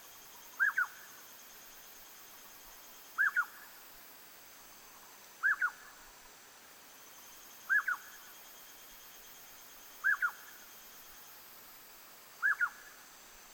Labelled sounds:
Black-necklaced Scimitar Babbler (Erythrogenys erythrocnemis)
- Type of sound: song